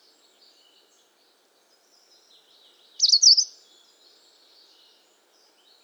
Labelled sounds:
Two-barred Warbler (Phylloscopus plumbeitarsus)
- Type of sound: call
- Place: Bol'shaya Rechka, Irkutsky District, Irkutskaya oblast', Russian Federation
- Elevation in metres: 460
- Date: 2019-06-18 11:00